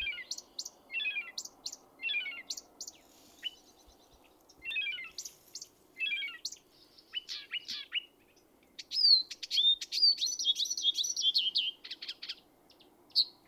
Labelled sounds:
Blyth's Reed Warbler (Acrocephalus dumetorum)
- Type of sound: song